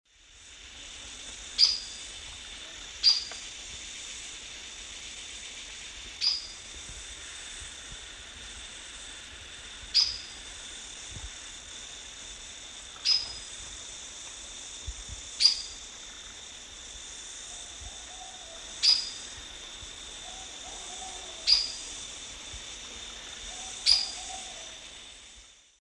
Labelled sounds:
Black-tailed Leaftosser (Sclerurus caudacutus)
- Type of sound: call
- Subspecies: brunneus
- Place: Sucumbíos: 'La Selva Jungle Lodge', n bank Río Napo, Ecuador
- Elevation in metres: 220
- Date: 1994-09-06